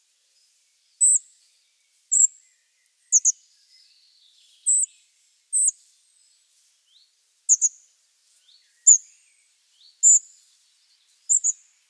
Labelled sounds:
Spotted Flycatcher (Muscicapa striata)
- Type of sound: song
- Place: Hesse (near Frankfurt am Main), Darmstadt, Hessen, Germany
- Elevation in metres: 160
- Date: 2021-06-05 12:00